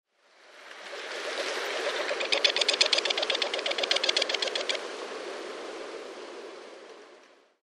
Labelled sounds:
Herald Petrel (Pterodroma heraldica)
- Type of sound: song
- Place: Mount Maungapu, Aitutaki, Cook Islands, New Zealand
- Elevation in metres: 124
- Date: 2012-07-25 17:35
- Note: Same birds as XC 110900. End of a series of display flights. Bird shooting over a coconut grove on a hillside making a sound almost like a motor running out. Unfortunately very windy and lots of palm trees rustling and hissing... Recording low-frequency filtered. Recording equipment: Telinga Pro 7 Stereo Dat Mic, Sound Devices 702